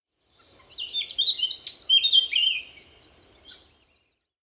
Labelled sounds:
Eurasian Blackcap (Sylvia atricapilla)
- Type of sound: song
- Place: Fårskäret, Nordmaling Municipality, Västerbottens län, Sweden
- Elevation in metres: 0
- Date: 2021-05-13 04:00
- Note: Probably in transit